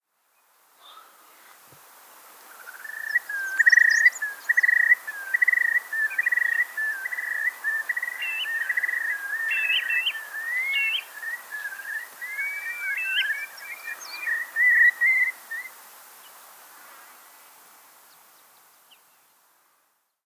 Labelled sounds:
Eurasian Whimbrel (Numenius phaeopus)
- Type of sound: song
- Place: Caio, Cacheu, Guinea-Bissau
- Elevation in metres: 0
- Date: 2020-01-16 13:29